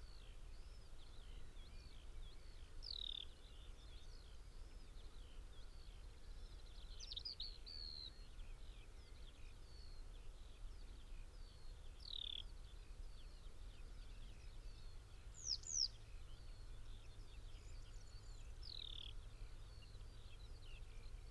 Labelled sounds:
Western Yellow Wagtail (Motacilla flava)